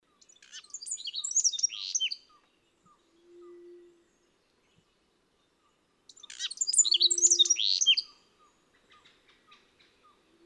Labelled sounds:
Rufous-browed Wren (Troglodytes rufociliatus)
- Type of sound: song
- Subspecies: rehni
- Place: Campamento El Triunfo, Chiapas, Mexico
- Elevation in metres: 2000
- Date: 2015-03-24 09:02
- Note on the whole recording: 2nd recording of this individual, the 1st being XC335486